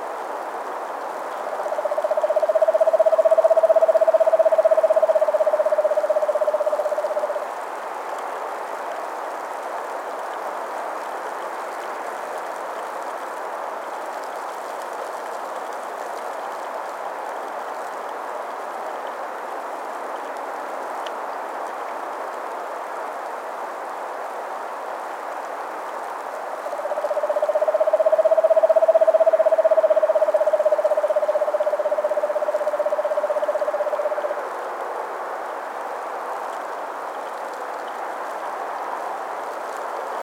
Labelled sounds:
Eastern Screech Owl (Megascops asio)
- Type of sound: call